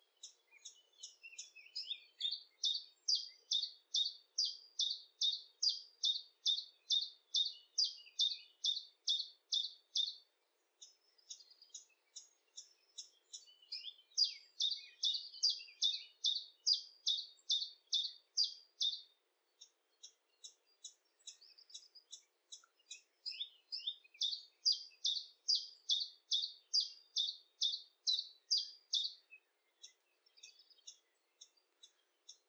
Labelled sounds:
Common Chiffchaff (Phylloscopus collybita)
- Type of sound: song
- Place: Oder-Spree (near Storkow (Mark)), Brandenburg, Germany
- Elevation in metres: 40
- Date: 2022-07-06 04:33